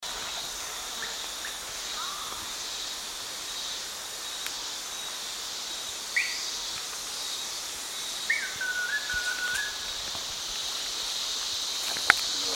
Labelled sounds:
Long-tailed Manakin (Chiroxiphia linearis)
- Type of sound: song
- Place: La Fortuna, Choluteca, Honduras
- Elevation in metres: 400
- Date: 2013-08-18 07:30